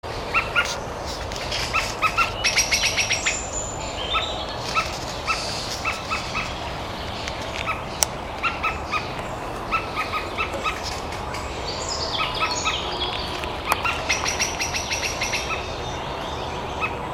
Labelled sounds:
Common Blackbird (Turdus merula)
- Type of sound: alarm call
- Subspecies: merula
- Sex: male
- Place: Cheboksary, gorod Cheboksary, Республика Чувашская - Чувашия, Russian Federation
- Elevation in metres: 190
- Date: 2015-06-04 11:30